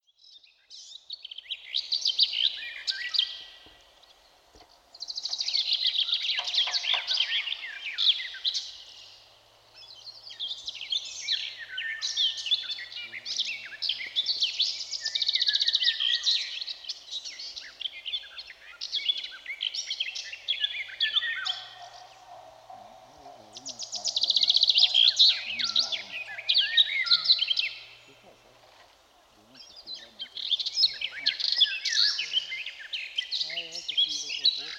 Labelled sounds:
Eurasian Golden Oriole (Oriolus oriolus)
- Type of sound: song
- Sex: male
- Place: Åskiljeby, Storuman Municipality, Västerbottens län, Sweden
- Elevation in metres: 260
- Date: 2021-06-20 10:30